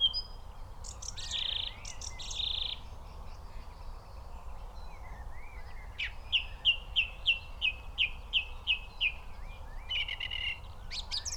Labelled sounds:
Song Thrush (Turdus philomelos)
- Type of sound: song